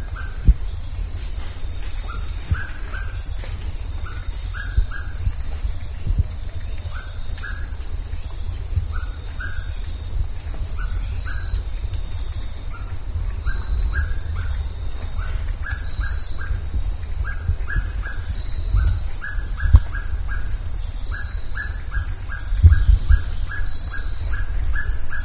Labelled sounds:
Blackish Tapaculo (Scytalopus latrans)
- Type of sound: song